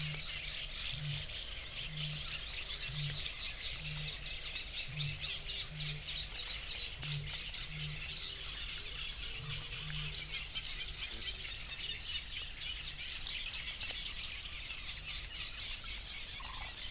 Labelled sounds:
Eurasian Bittern (Botaurus stellaris)
- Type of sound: song